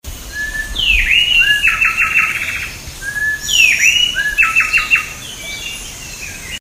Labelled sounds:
Black-throated Wren (Pheugopedius atrogularis)
- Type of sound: song
- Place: Arenal Observatory Lodge, Fortuna, Costa Rica
- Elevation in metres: 750
- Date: 2016-07-26 06:00
- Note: Singing from dense understory of forest along a trail, about 20ft away from me. Amplified using Audacity